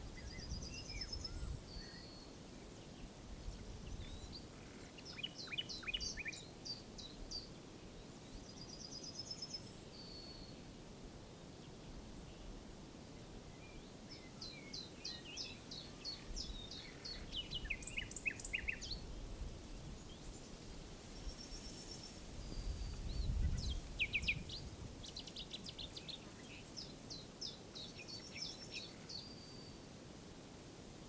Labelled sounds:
Common Nightingale (Luscinia megarhynchos)